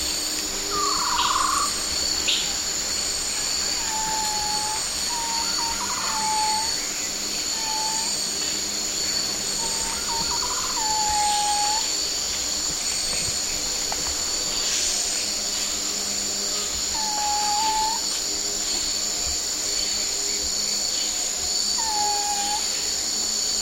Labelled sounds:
Green Broadbill (Calyptomena viridis)